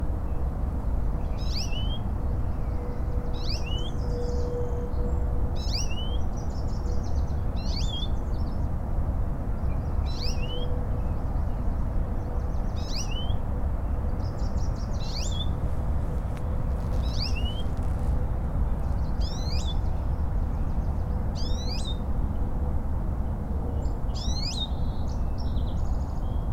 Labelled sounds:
American Goldfinch (Spinus tristis)
- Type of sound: song
- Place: Hyland Lake Park Reserve - Recreation Area (near Bloomington), Hennepin County, Minnesota, United States
- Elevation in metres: 260
- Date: 2020-06-11 08:30